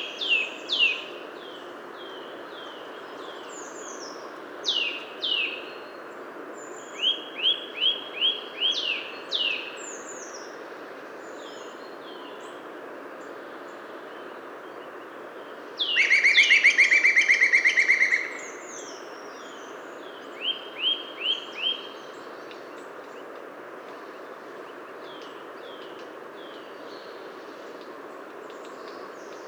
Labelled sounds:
Iberian Green Woodpecker (Picus sharpei)
- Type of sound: song